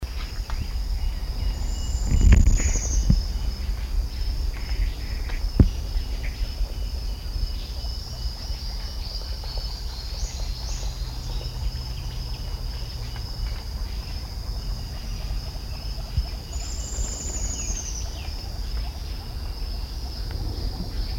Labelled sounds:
Rufous-backed Stipplethroat (Epinecrophylla haematonota)
- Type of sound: call, song, calls
- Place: Orellana: 'Maxus' road km 37 (27 km SSE Pompeya), Ecuador
- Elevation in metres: 250
- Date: 1994-07-11